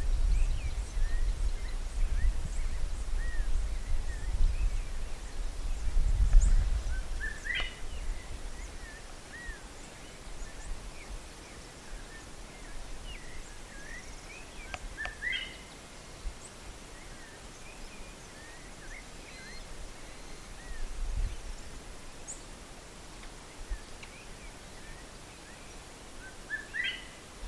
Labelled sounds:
Spot-bellied Bobwhite (Colinus leucopogon)
- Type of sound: song